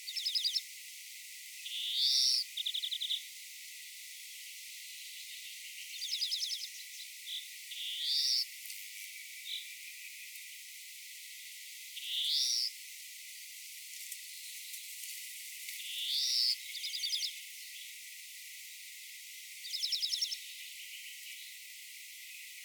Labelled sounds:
European Greenfinch (Chloris chloris)
- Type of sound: call